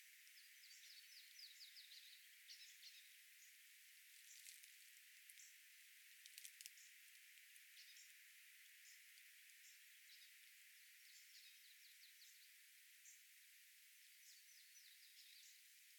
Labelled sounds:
Yellow-throated Warbler (Setophaga dominica)
- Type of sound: song
- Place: Maryland (near Berlin), Worcester County, Maryland, United States
- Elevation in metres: 0
- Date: 2022-04-21 07:00